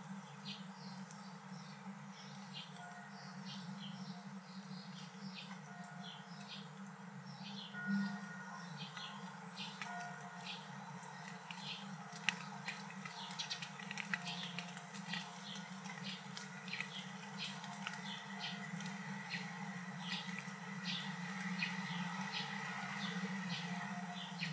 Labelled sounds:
Eurasian Tree Sparrow (Passer montanus)